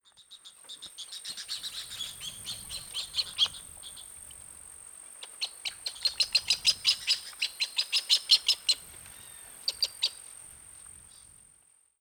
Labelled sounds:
Northern Jacana (Jacana spinosa)
- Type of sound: call
- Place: Bagaces, Provincia de Guanacaste, Costa Rica
- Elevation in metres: 10
- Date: 2017-11-16 14:30